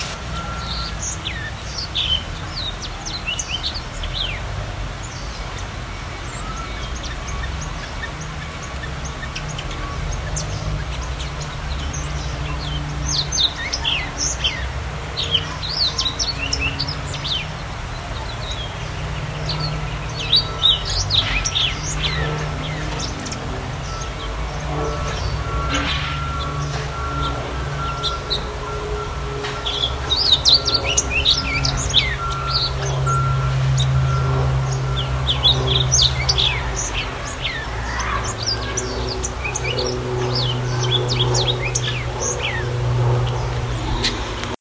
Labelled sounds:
Slate-colored Fox Sparrow (Passerella schistacea)
- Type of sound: song
- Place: Boyce Thompson Arboretum, Pinal County, Arizona, United States
- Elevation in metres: 750
- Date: 2018-03-13 10:30